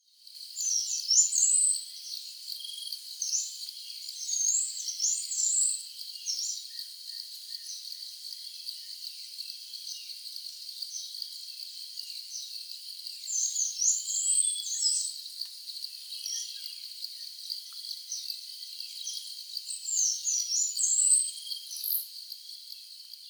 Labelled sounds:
Yellow-browed Warbler (Phylloscopus inornatus)
- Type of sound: call, song
- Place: Nahm Dong park, Ban Xiang, Luang Prabang, Laos
- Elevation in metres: 550
- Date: 2021-04-13 06:30